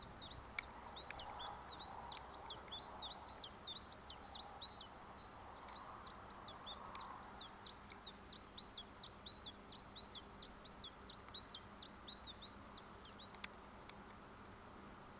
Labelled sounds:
Common Chiffchaff (Phylloscopus collybita)
- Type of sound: song